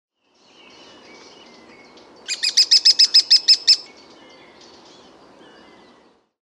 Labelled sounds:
Lesser Spotted Woodpecker (Dryobates minor)
- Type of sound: call
- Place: Mechels Broek, Mechelen, Antwerpen, Belgium
- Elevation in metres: 0
- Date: 2020-04-16 10:20